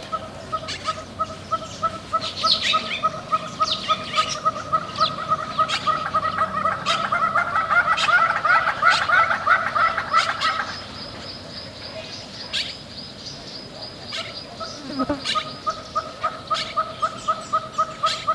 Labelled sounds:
Northern Red-billed Hornbill (Tockus erythrorhynchus)
- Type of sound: song